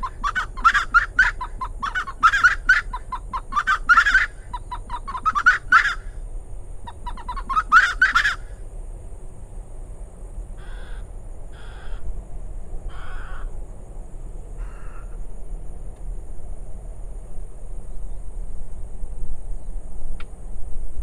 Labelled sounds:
Russet-naped Wood Rail (Aramides albiventris)
- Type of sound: song